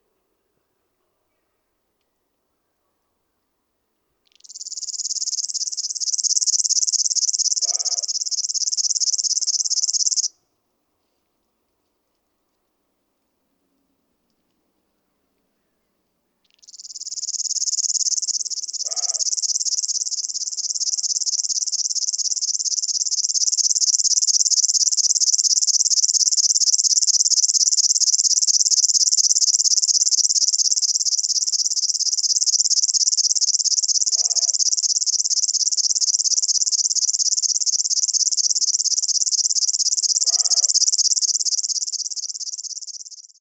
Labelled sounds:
River Warbler (Locustella fluviatilis)
- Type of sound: song